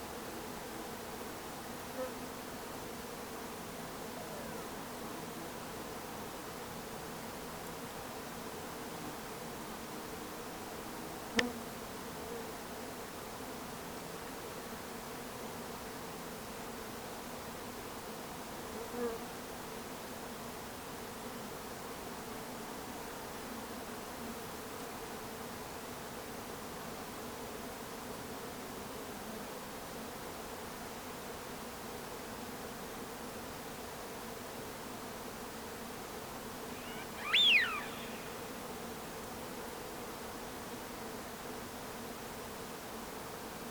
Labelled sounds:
Eurasian Wigeon (Mareca penelope)
- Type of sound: song